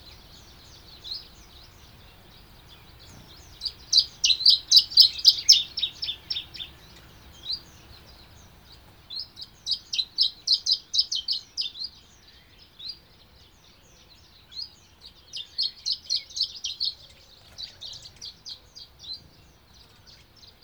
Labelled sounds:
Canary Islands Chiffchaff (Phylloscopus canariensis)
- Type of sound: song